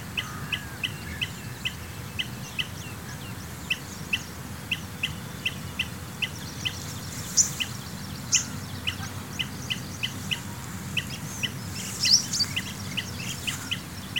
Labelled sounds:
Blue-tailed Bee-eater (Merops philippinus)